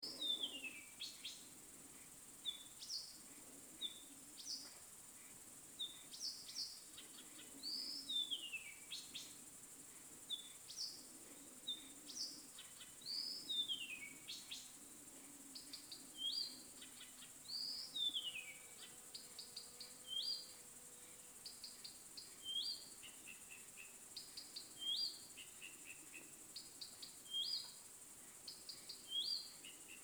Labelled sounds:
Blyth's Reed Warbler (Acrocephalus dumetorum)
- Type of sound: song
- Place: Neretas pagasts, Nereta Municipality, Latvia
- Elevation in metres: 100
- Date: 2016-06-30 00:05